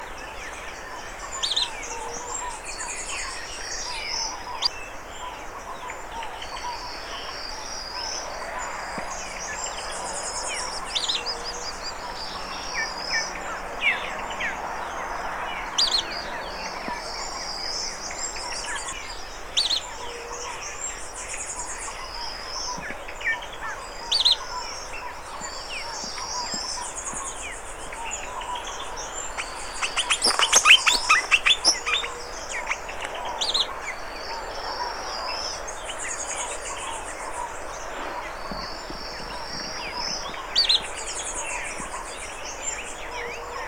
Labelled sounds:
Northern Scrub Flycatcher (Sublegatus arenarum)
- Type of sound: song?
- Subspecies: glaber
- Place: Posada Puente de Piedra, Falcon, Venezuela
- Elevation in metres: 0
- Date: 1997-07-05 06:00
- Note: ID certainty 100%. (Archiv. tape 60 side A track 43 seq. A)